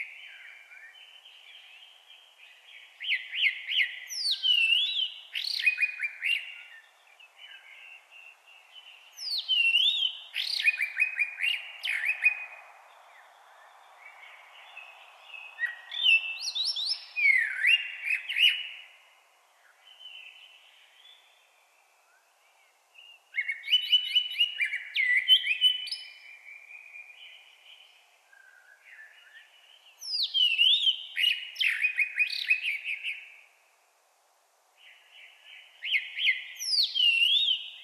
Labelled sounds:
Chinese Blackbird (Turdus mandarinus)